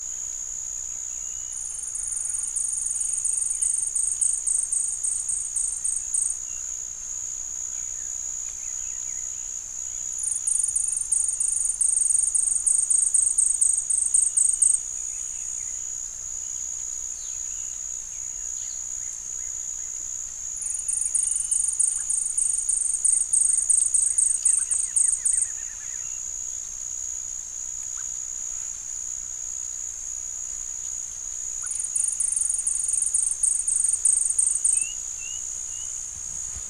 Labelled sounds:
Gilded Sapphire (Hylocharis chrysura)
- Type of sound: song
- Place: Transpantaneira, Mato Grosso, Brazil
- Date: 2005-07-29 11:45
- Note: ID certainty 95%. (Archiv. tape 377 side B track 12 seq. B)